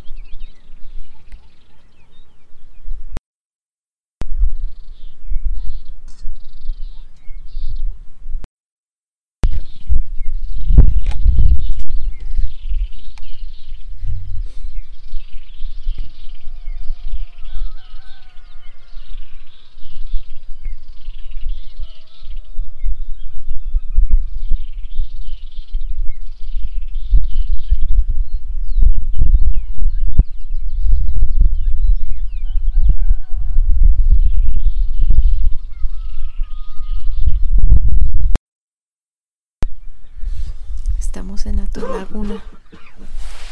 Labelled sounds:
Apolinar's Wren (Cistothorus apolinari)
- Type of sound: song